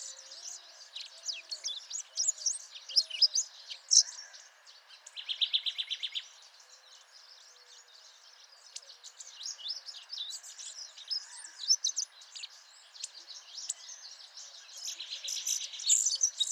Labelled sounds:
Canyon Towhee (Melozone fusca)
- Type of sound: song